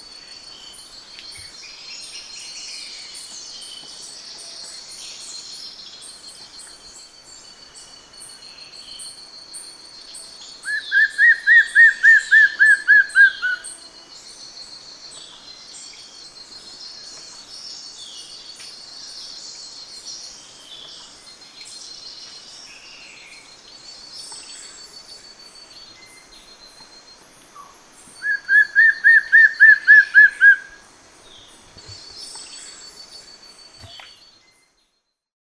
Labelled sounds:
White-streaked Antvireo (Dysithamnus leucostictus)
- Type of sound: song